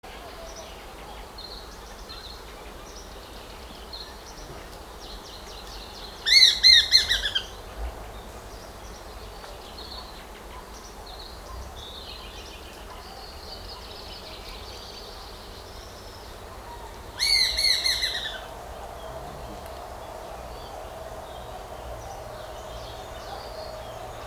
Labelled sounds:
Japanese Sparrowhawk (Accipiter gularis)
- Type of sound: alarm call
- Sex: female
- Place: Sosnovka, Spasskiy rayon, Primorskiy kray, Russian Federation
- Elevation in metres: 70
- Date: 2016-05-28 10:00